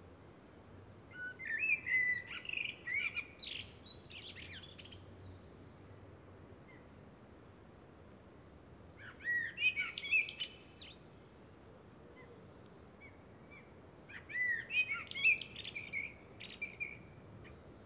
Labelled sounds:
Common Blackbird (Turdus merula)
- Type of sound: song